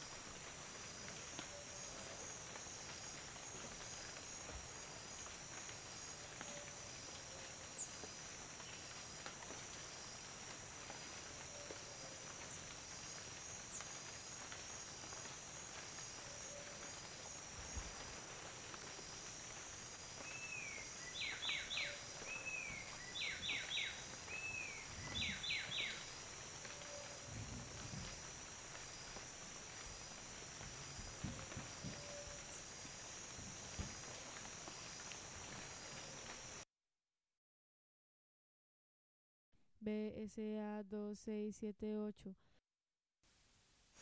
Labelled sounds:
Blue Dacnis (Dacnis cayana)